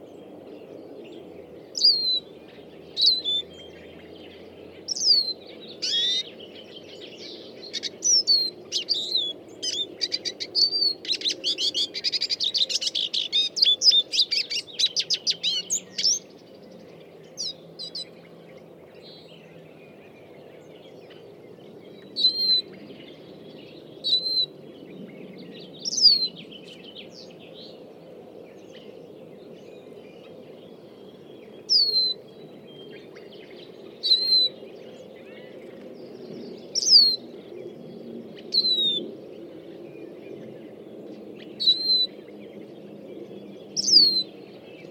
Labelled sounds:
Lesser Goldfinch (Spinus psaltria)
- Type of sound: song